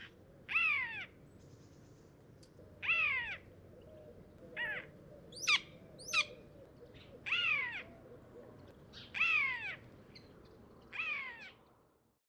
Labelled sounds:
Eurasian Jay (Garrulus glandarius)
- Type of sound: call, imitation
- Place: Chassey, Côte-d'Or, Bourgogne-Franche-Comté, France
- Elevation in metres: 340
- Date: 2020-07-30 10:25